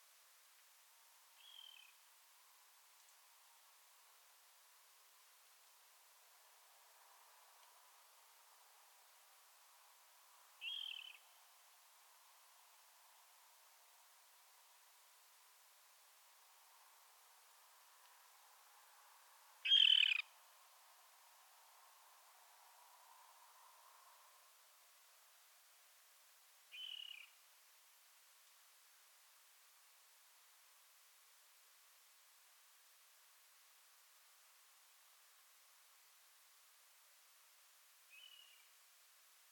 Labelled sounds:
Water Rail (Rallus aquaticus)
- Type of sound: nocturnal flight call
- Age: adult
- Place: Ireland, Cork, County Cork
- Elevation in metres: 160
- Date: 2020-05-09 00:30